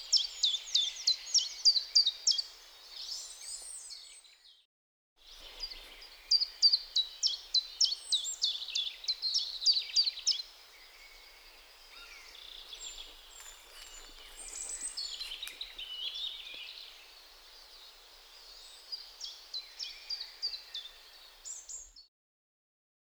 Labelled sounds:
Common Chiffchaff (Phylloscopus collybita)
- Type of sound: song